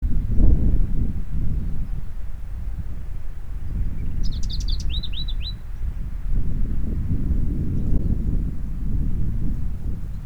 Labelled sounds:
Lesser Whitethroat (Curruca curruca)
- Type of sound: song
- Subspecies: caucasica
- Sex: male
- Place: Lerik, Ardabil Province, Azerbaijan
- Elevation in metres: 2200
- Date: 2019-04-10 09:00